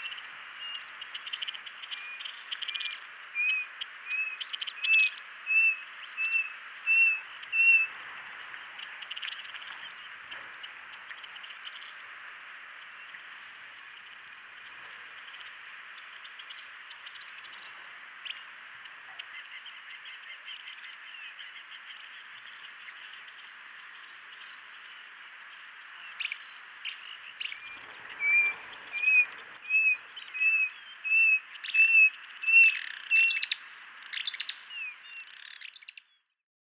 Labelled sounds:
Brushland Tinamou (Nothoprocta cinerascens)
- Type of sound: song